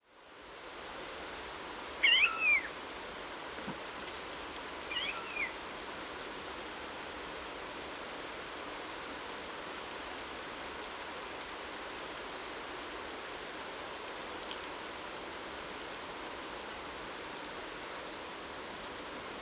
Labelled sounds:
Siberian Jay (Perisoreus infaustus)
- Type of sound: call
- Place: Sandvika, Lierne, Trøndelag, Norway
- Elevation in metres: 480
- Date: 2021-10-22 13:10
- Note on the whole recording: At distance